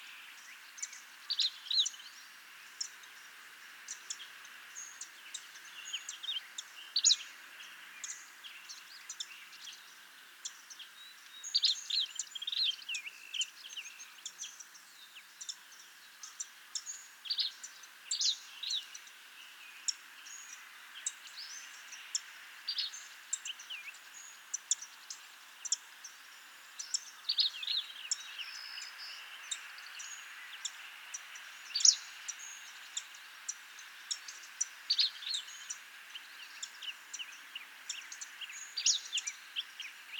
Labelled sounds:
Buff-breasted Flycatcher (Empidonax fulvifrons)
- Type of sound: song
- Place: MX Distrito federal la Loma baja, Mexico
- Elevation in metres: 2400
- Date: 2021-03-22 07:30